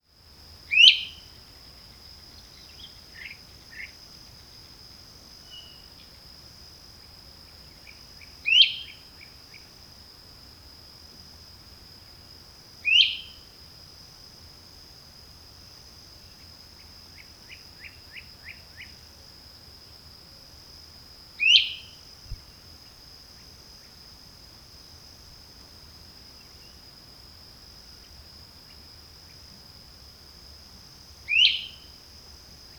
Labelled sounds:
Great Crested Flycatcher (Myiarchus crinitus)
- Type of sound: call
- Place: Avon Park Air Force Range (Carter Road), Polk County, Florida, United States
- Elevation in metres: 20
- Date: 2018-04-02 08:30